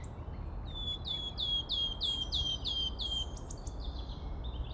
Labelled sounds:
Willow Tit (Poecile montanus)
- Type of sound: song
- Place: Davydiv, Pustomytivs'kyi district, L'vivs'ka oblast, Ukraine
- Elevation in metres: 340
- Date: 2021-05-14 13:30